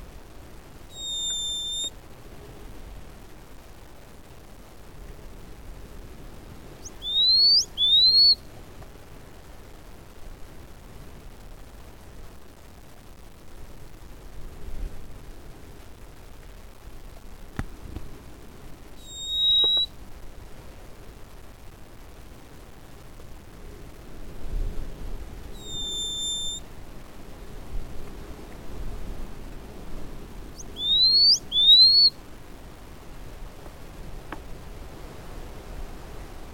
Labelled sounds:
Short-clawed Lark (Certhilauda chuana)
- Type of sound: song